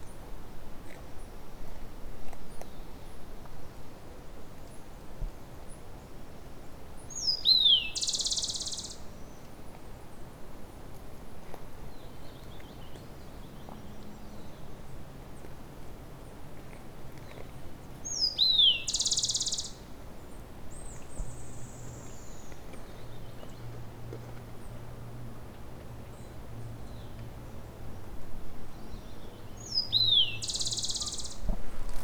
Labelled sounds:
Rufous-collared Sparrow (Zonotrichia capensis)
- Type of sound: song